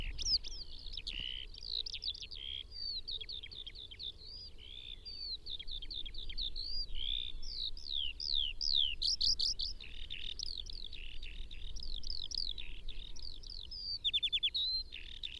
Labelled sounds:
Eurasian Skylark (Alauda arvensis)
- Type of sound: song
- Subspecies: arvensis
- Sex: male
- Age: adult
- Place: Ryedale District (near West Lutton), North Yorkshire, England, United Kingdom
- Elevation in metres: 120
- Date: 2023-06-28 08:03